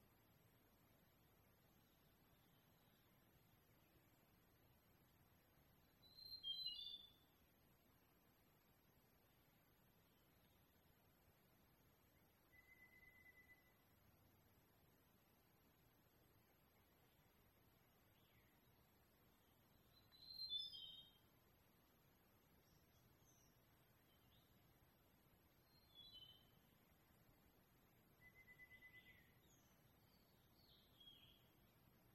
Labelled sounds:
White-tailed Robin (Myiomela leucura)
- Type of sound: song